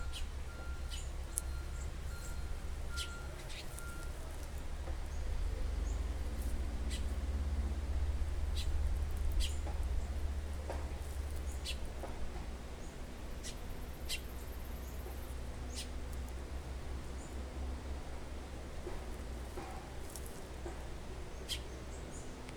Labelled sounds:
Flame-rumped Tanager (Ramphocelus flammigerus)
- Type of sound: call
- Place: Caldas, Antioquia, Colombia
- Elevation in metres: 1900
- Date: 2013-11-19 13:24